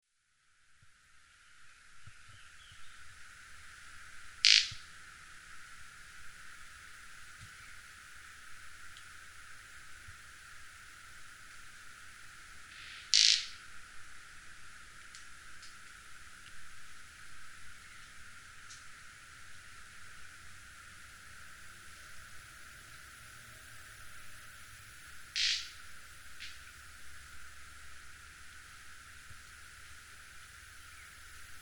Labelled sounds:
Golden-collared Manakin (Manacus vitellinus)
- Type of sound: drumming
- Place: Metropolitan Natural Park, Panama City, Panama
- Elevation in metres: 100
- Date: 2014-02-13